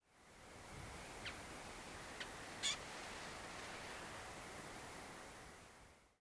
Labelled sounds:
Brambling (Fringilla montifringilla)
- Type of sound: flight call
- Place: Schlappinerjoch, Gargellen, Bez. Bludenz, Vorarlberg, Austria
- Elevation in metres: 2200
- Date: 2021-10-25 09:15